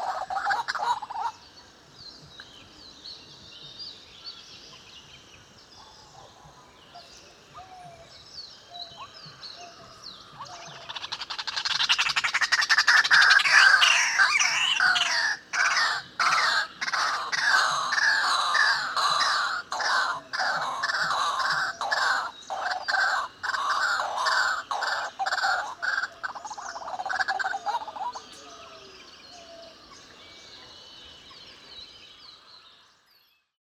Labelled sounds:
White-breasted Waterhen (Amaurornis phoenicurus)